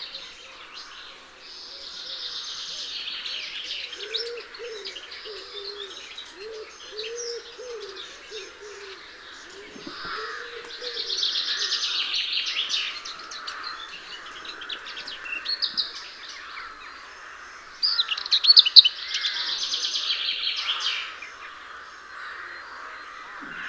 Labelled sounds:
Lesser Whitethroat (Curruca curruca)